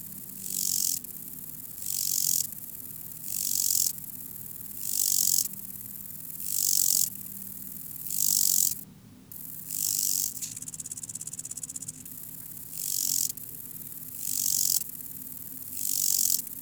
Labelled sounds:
Lesser Marsh Grasshopper (Chorthippus albomarginatus)
- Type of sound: courtship song